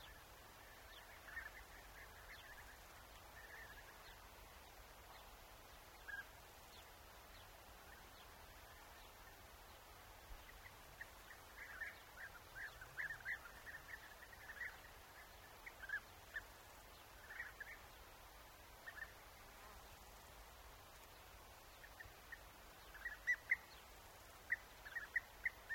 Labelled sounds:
European Bee-eater (Merops apiaster)